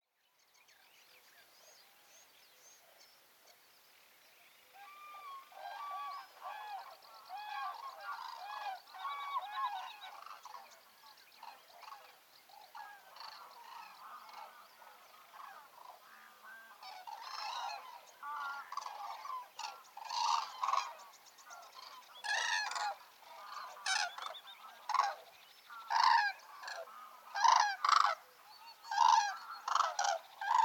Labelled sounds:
Common Crane (Grus grus)
- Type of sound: flight call
- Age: adult
- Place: Skåraviken, Nyköping Municipality, Södermanlands län, Sweden
- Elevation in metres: 20
- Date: 2022-06-07